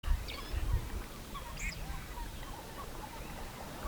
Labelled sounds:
Red-crested Pochard (Netta rufina)
- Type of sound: call
- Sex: male
- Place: Apanasenkovskiy rayon, Stavropolskiy kray, Russian Federation
- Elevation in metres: 10
- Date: 2017-04-14 08:30